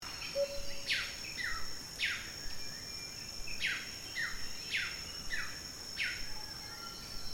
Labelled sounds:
Yellow-lored Bristlebill (Bleda notatus)
- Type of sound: call
- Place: Mbam et Djerem National Park, WCS research station for Chimpanzee studies, main camp, Cameroon
- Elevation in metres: 750
- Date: 2019-03-04 10:00
- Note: Same male as XC498555, three minutes later